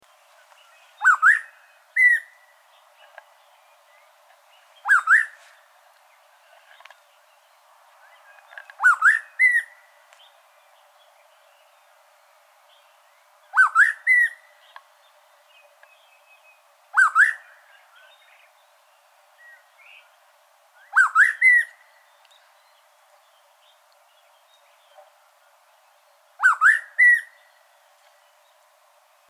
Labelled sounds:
Grey-sided Scimitar Babbler (Erythrogenys swinhoei)
- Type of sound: song
- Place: 梅家坞 (near Hangzhou Shi), Zhejiang Sheng, China
- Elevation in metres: 120
- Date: 2012-05-29 08:00
- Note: same 2 individuals with XC320524